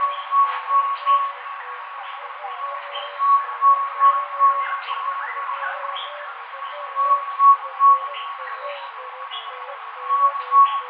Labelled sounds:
White-spotted Flufftail (Sarothrura pulchra)
- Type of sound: song
- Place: Kombo East, West Coast Region, Gambia
- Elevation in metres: 10
- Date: 2018-10-21 19:21
- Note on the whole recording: with Ebrima W. Barry, birdguide